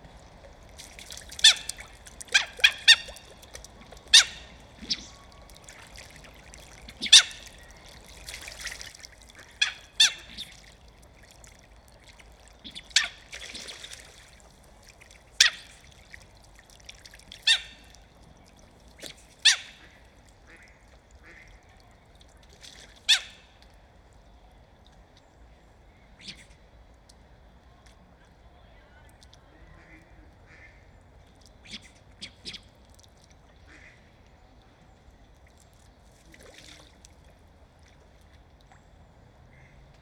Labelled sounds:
Mandarin Duck (Aix galericulata)